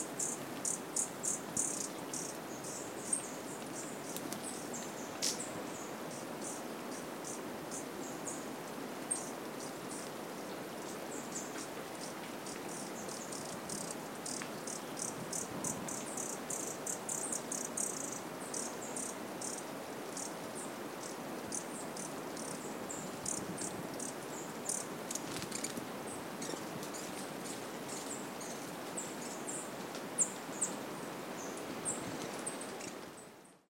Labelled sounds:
Speckled Hummingbird (Adelomyia melanogenys)
- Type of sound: call